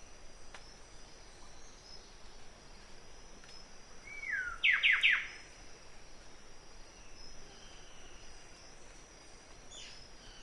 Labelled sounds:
Moustached Wren (Pheugopedius genibarbis)
- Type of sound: song